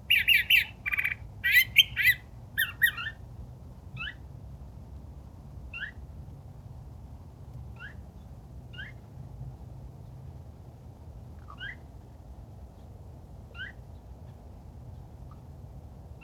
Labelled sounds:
Curve-billed Thrasher (Toxostoma curvirostre)
- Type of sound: song